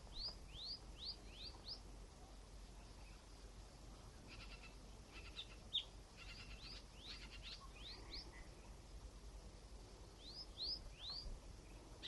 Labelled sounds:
Spiny Babbler (Turdoides nipalensis)
- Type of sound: song